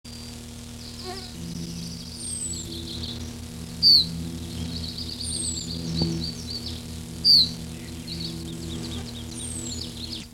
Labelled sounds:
Pine Bunting (Emberiza leucocephalos)
- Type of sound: alarm call, call
- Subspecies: leucocephalos
- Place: Ekhirit-Bulagatsky District, Irkutskaya oblast', Russian Federation
- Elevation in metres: 550
- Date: 1993-06-14 13:00